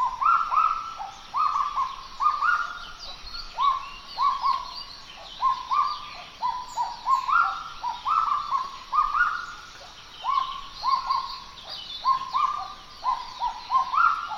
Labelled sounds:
Kagu (Rhynochetos jubatus)
- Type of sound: song